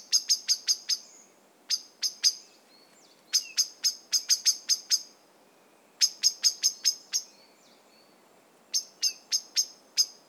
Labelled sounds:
Common Blackbird (Turdus merula)